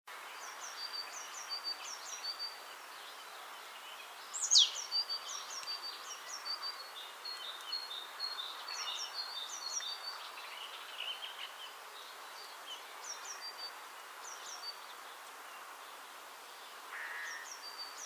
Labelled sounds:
Marsh Tit (Poecile palustris)
- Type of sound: call
- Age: adult
- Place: D, NW, GL, Orchard near Benninghausen, Germany
- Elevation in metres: 190
- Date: 2021-04-21 15:34